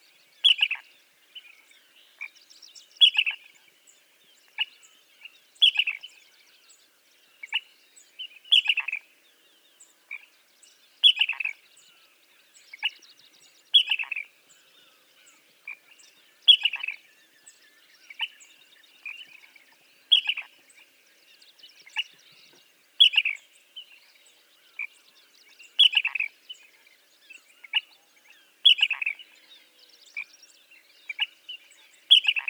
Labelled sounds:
Ash-throated Flycatcher (Myiarchus cinerascens)
- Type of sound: dawn song